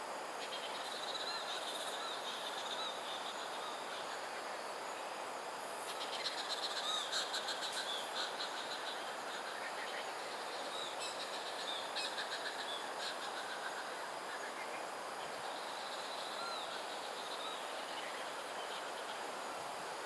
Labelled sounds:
Tropical Shearwater (Puffinus bailloni)
- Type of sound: call
- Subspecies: gunax
- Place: Imapul, Vanuatu
- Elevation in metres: 240
- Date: 2021-01-07 19:35